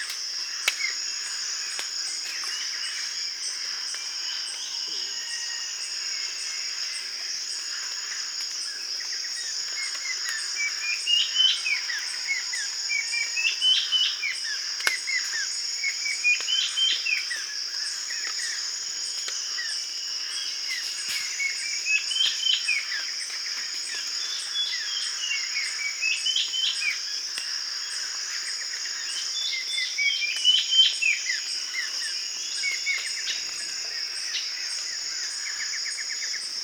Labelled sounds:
Amazonian Streaked Antwren (Myrmotherula multostriata)
- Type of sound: call